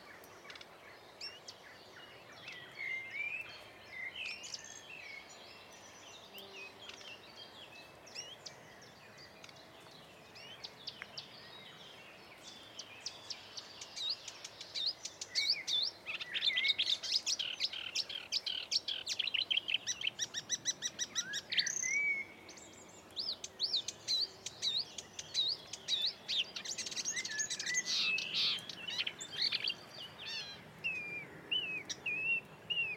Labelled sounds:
Marsh Warbler (Acrocephalus palustris)
- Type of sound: song